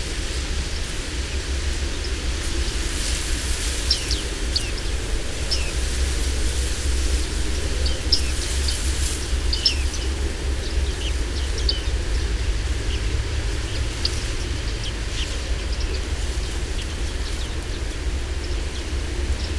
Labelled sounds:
Bearded Reedling (Panurus biarmicus)
- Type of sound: call